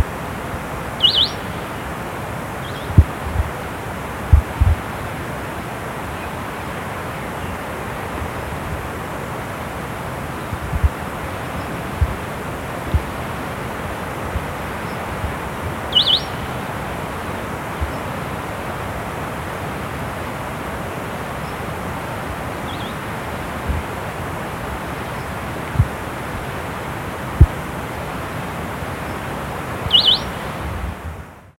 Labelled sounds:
Andean Tinamou (Nothoprocta pentlandii)
- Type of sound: song